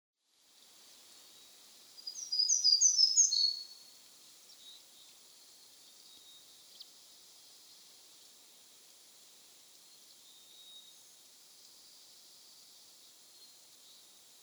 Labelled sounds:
Hermit Warbler (Setophaga occidentalis)
- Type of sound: song
- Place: Yuba Pass, Tahoe National Forest, Sierra Co, California, United States
- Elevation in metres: 2100
- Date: 2013-05-15 18:26